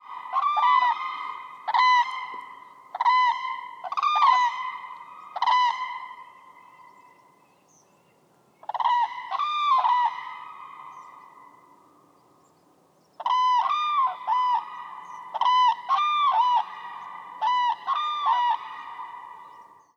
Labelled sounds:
Common Crane (Grus grus)
- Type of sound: call
- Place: Degernäs, Umeå, Västerbottens län, Sweden
- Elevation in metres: 10
- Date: 2018-09-02 07:30